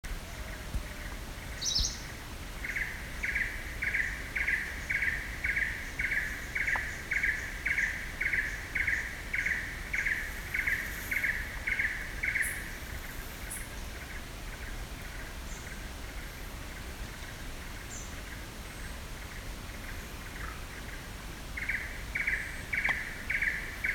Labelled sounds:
Blue-eared Barbet (Psilopogon duvaucelii)
- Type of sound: song
- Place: Kaeng Krachen National Park, Khao Pakarang, KM 7-12, Phetchaburi, Thailand
- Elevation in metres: 340
- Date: 2019-01-07 11:00